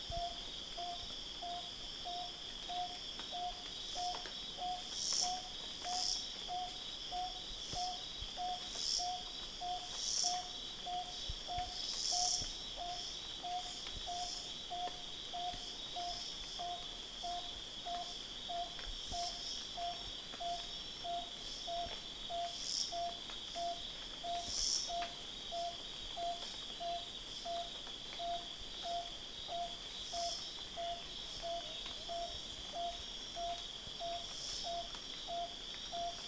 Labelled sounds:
Toucan Barbet (Semnornis ramphastinus)